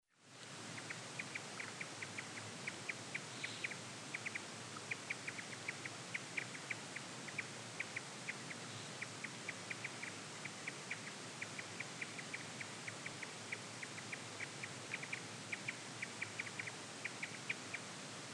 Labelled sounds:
Parrot Crossbill (Loxia pytyopsittacus)
- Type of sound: excitement call
- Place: Sweden Oskarsborg, Östervåla area, Uppland, Sweden
- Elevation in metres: 60
- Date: 2013-02-23 14:55